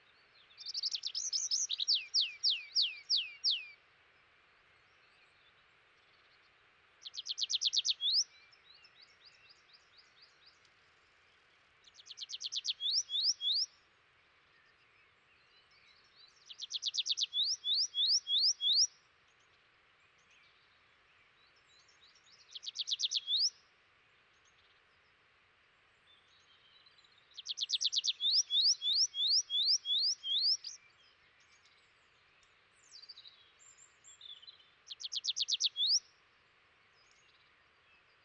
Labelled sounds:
Tree Pipit (Anthus trivialis)
- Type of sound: song